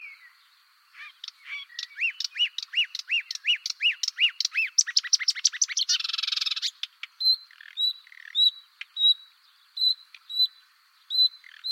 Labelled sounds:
Marsh Warbler (Acrocephalus palustris)
- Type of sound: song
- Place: Flughafen Belpmoos, Bern, Switzerland
- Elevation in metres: 500
- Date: 2016-06-06 21:40